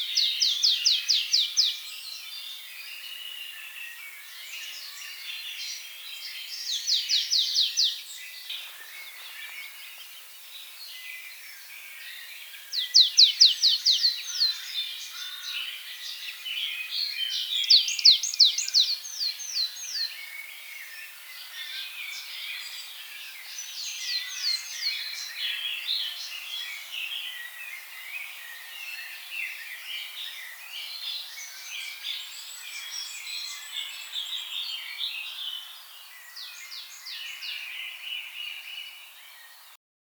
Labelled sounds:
Marsh Tit (Poecile palustris)
- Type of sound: song